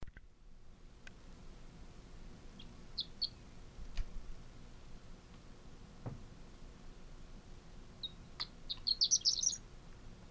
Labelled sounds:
Horned Lark (Eremophila alpestris)
- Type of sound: song
- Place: Kevin Rim, Toole County, Montana, United States
- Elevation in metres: 1200
- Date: 2015-04-20 09:34